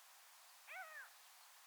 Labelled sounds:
Mediterranean Gull (Ichthyaetus melanocephalus)
- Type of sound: nocturnal flight call
- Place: Osona (near Prats de Lluçanès), Barcelona, Catalunya, Spain
- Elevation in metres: 700
- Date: 2021-04-04 04:13